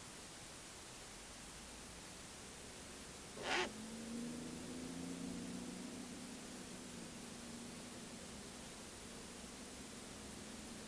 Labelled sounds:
Ural Owl (Strix uralensis)